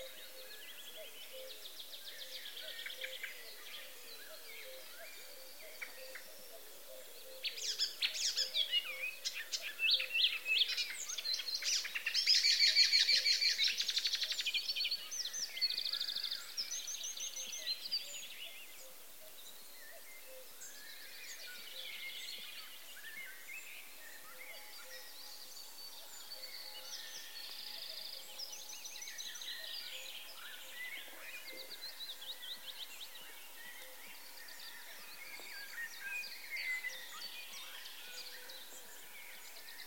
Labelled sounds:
Icterine Warbler (Hippolais icterina)
- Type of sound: song